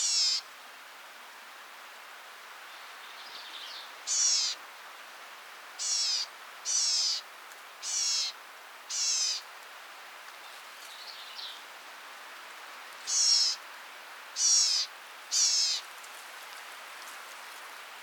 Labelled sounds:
California Gnatcatcher (Polioptila californica)
- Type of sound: call